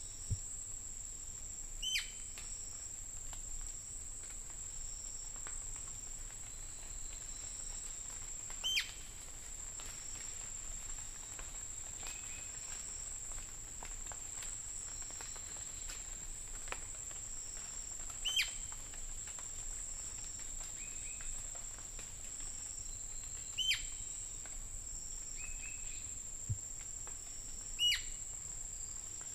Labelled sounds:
Amazonian Royal Flycatcher (Onychorhynchus coronatus)
- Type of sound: call